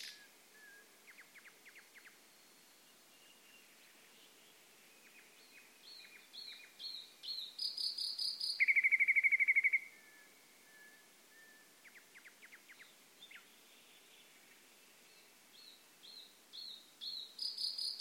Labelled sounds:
Common Nightingale (Luscinia megarhynchos)
- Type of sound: song